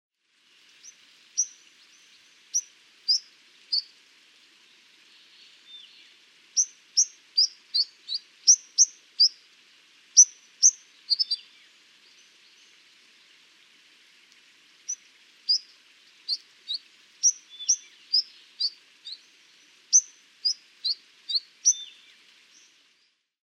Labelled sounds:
White-tailed Crested Flycatcher (Elminia albonotata)
- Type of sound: song
- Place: Magamba forest reserve, Tanga, Tanzania
- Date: 2019-11-01 16:00